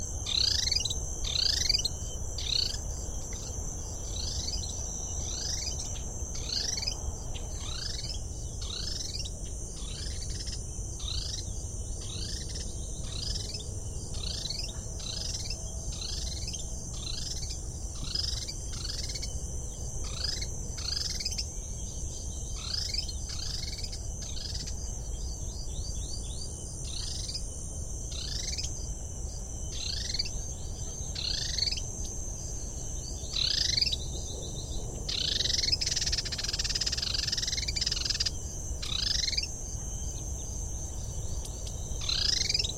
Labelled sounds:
Spot-breasted Wren (Pheugopedius maculipectus)
- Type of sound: song
- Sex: female, male
- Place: Ixhuatlan del Sureste, Veracruz, Mexico
- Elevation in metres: 30
- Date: 2015-08-01 07:00